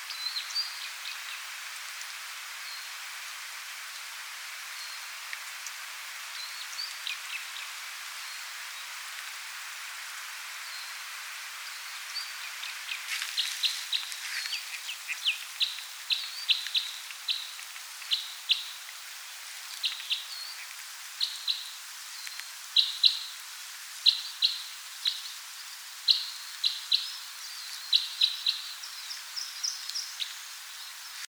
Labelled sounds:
Red Crossbill (Loxia curvirostra)